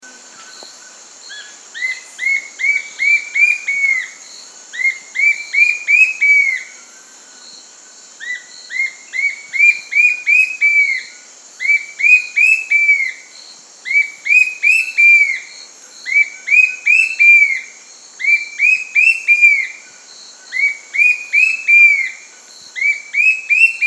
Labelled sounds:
Citron-bellied Attila (Attila citriniventris)
- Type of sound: song
- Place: Rio Madeira left margin, Porto Velho, Rondônia, Brazil
- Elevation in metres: 100
- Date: 2012-09-14 07:32
- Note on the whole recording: Terra firme forest, transitional area to forested white-sand campinarana